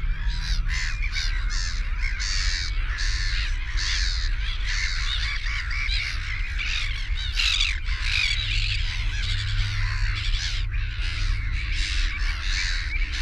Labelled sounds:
Black-headed Gull (Chroicocephalus ridibundus)
- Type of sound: call